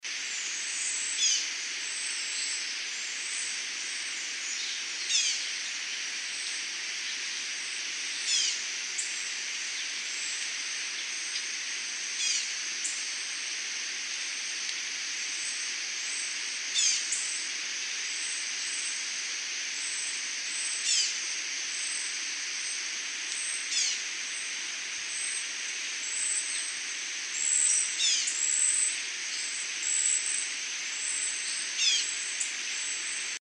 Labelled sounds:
Bay-headed Tanager (Tangara gyrola)
- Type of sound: call
- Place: Rio Juruena, Parque Nacional do Juruena, Apiacás, Mato Grosso, Brazil
- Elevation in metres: 130
- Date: 2008-03-04 13:01
- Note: DCB 613-4a